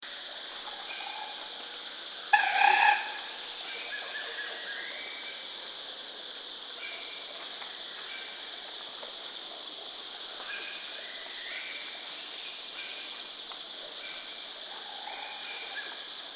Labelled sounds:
African Broadbill (Smithornis capensis)
- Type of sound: display
- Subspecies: medianus
- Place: Mgwashi, West Usambaras, Lushoto, Tanga Region, Tanzania
- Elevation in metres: 1200
- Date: 1999-09-09 09:45
- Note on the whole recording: Ssp inferred from location and fide Zimmerman. Timing is approximate. My notebook of that trip (trauma, trauma) was lost back then with luggage